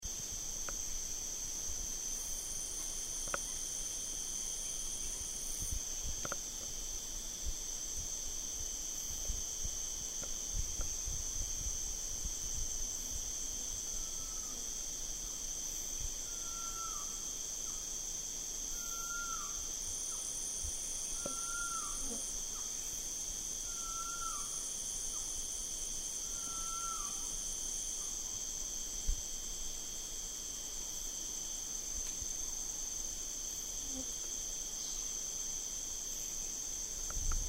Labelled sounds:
Pavonine Quetzal (Pharomachrus pavoninus)
- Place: Mitu. Vaupes, Colombia
- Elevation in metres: 200
- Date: 2009-10-05 7:15